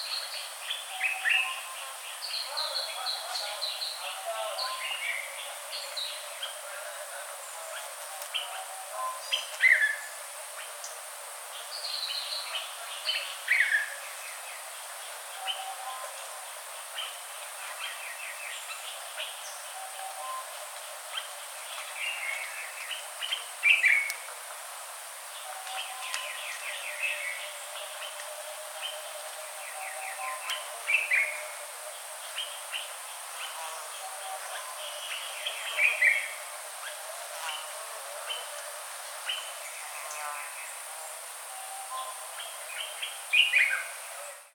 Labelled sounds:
Dark-capped Bulbul (Pycnonotus tricolor)